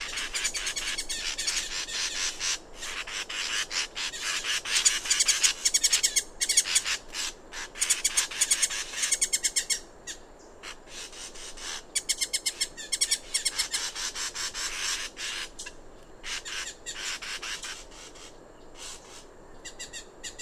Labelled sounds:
Red-throated Ant Tanager (Habia fuscicauda)
- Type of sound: alarm call
- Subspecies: salvini
- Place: Valle Nacional road, Oaxaca, Mexico
- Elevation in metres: 1300
- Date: 2017-01-17 15:00